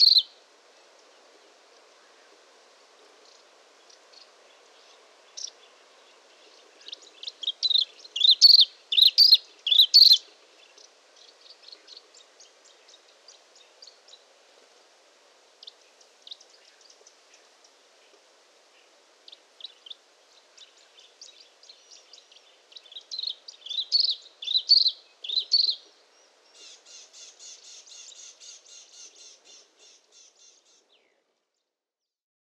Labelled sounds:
Long-billed Crombec (Sylvietta rufescens)
- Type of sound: song